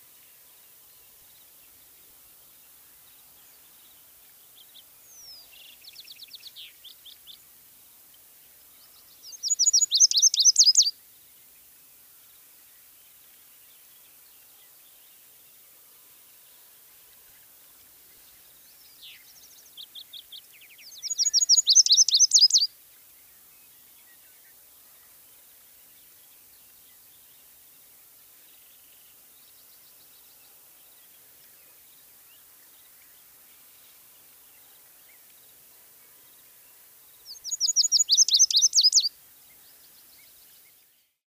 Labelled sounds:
Lazuli Bunting (Passerina amoena)
- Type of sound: song